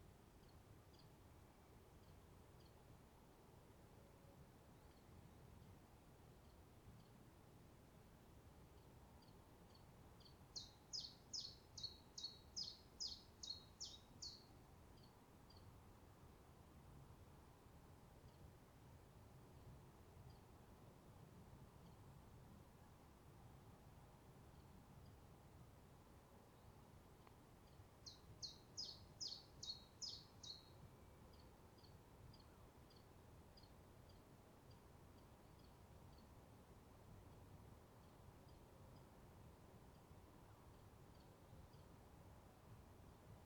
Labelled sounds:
Common Chiffchaff (Phylloscopus collybita)